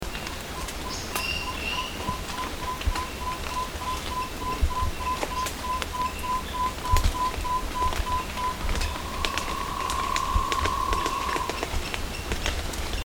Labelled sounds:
Spotted Bamboowren (Psilorhamphus guttatus)
- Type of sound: song
- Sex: male
- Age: adult
- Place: Sao Jose dos Campos, state of Sao Paulo, Brazil
- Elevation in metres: 700
- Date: 2022-06-19 07:00